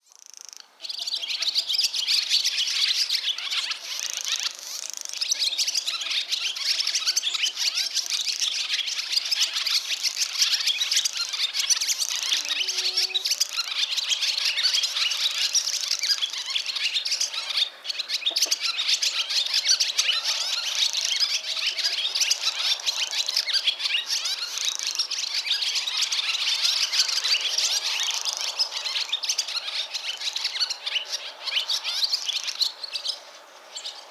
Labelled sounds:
Barn Swallow (Hirundo rustica)
- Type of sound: call, song
- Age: adult, juvenile
- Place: Gmina Narewka (near Siemianówka), Powiat hajnowski, Podlaskie, Poland
- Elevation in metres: 150
- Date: 2021-07-21 06:55
- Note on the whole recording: Birds sitting on a wire. Small farming settlement at the edge of Białowieża forest, ME 66, Tascam Dr-100 MK III